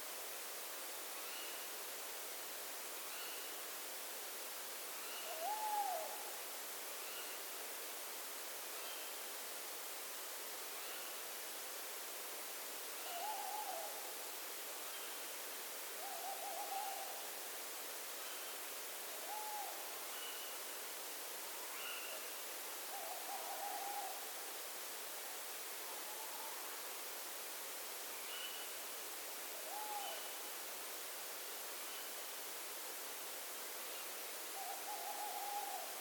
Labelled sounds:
Tawny Owl (Strix aluco)
- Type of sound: song